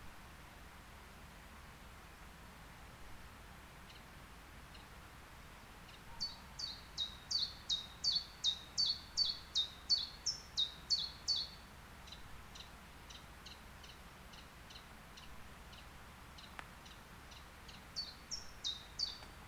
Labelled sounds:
Common Chiffchaff (Phylloscopus collybita)